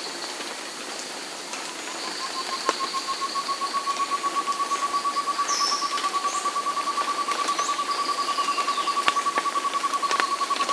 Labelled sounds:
Short-tailed Antthrush (Chamaeza campanisona)
- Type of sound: song